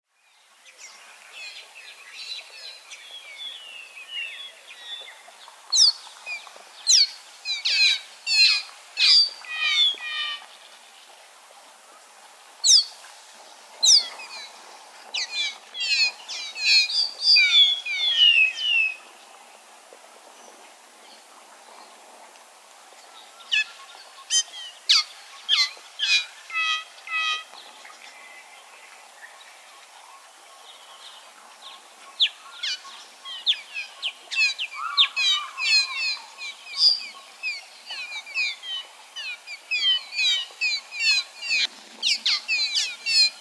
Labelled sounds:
Lesser Striped Swallow (Cecropis abyssinica)
- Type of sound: call, flight call, song
- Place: Lake Mburo National Park, Kiruhura, Western Region, Uganda
- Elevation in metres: 1300
- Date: 2015-02-23 07:37